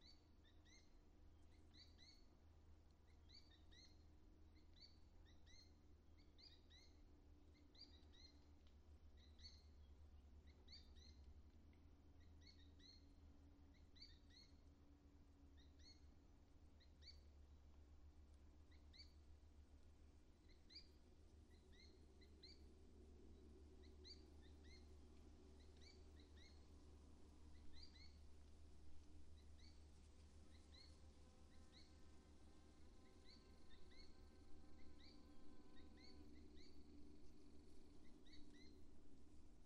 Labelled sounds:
Azara's Spinetail (Synallaxis azarae)
- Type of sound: call